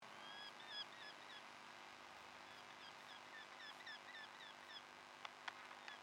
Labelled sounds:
Eurasian Hobby (Falco subbuteo)
- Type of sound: call
- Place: Arrondissement de Lisieux (near Petiville), Calvados, Normandie, France
- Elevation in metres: 20
- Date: 2023-08-13 15:00
- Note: Jynx torquilla ?